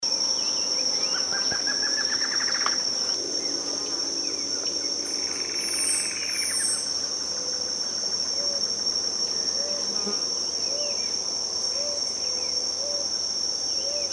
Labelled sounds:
Planalto Slaty Antshrike (Thamnophilus pelzelni)
- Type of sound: song
- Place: Altos, Piaui, Brazil
- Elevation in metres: 220
- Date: 1998-03-06 06:30
- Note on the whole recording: edge of disturbed humid forest